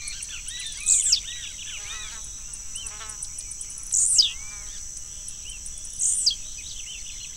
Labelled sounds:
Blue-black Grassquit (Volatinia jacarina)
- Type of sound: song
- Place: Sao Francisco do Conde, Bahia, Brazil
- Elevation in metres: 0
- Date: 2004-02-07 07:30
- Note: ID certainty 100%. (Archiv. tape 309 side B track 2 seq. A)